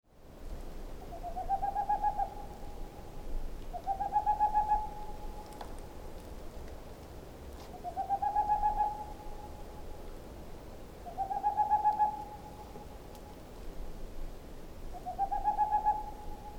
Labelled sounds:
Boreal Owl (Aegolius funereus)
- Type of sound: song
- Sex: male
- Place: Gmina Chorzele, przasnyski, mazowieckie, Poland
- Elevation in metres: 190
- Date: 2019-04-19 21:00
- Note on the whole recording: The same male XC467737 and XC467738